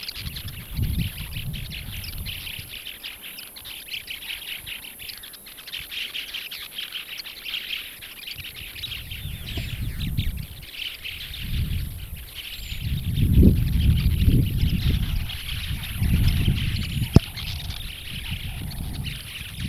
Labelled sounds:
South African Cliff Swallow (Petrochelidon spilodera)
- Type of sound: call